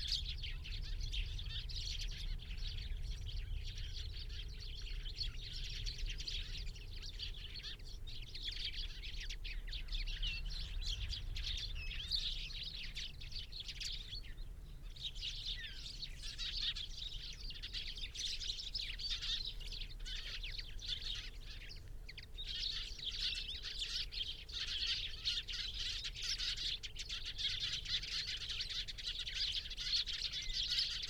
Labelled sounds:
Eurasian Tree Sparrow (Passer montanus)
- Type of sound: call